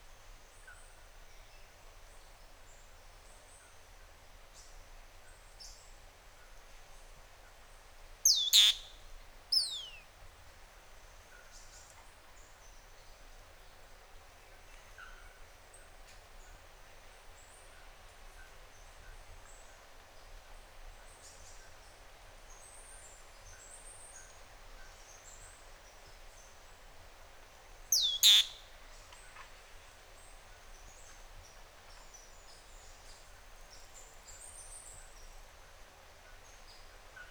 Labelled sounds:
Red-headed Manakin (Ceratopipra rubrocapilla)
- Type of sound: song